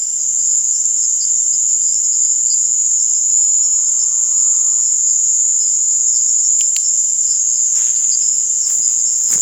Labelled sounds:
Northern Potoo (Nyctibius jamaicensis)
- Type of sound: call
- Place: El Bight, Guanaja, Bay Islands, Honduras
- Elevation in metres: 30
- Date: 2015-02-04 20:30